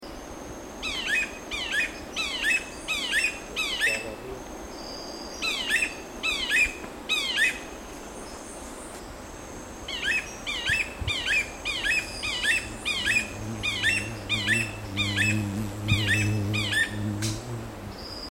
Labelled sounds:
Stripe-cheeked Woodpecker (Piculus callopterus)
- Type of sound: call
- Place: Las Minas (Caribbean), Cocle Province, Panama
- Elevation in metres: 800
- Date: 2008-10-17 08:35
- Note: My best recording of this species' alternate call